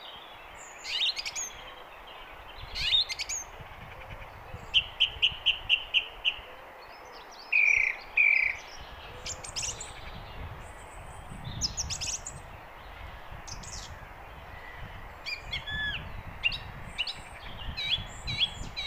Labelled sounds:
Song Thrush (Turdus philomelos)
- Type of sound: song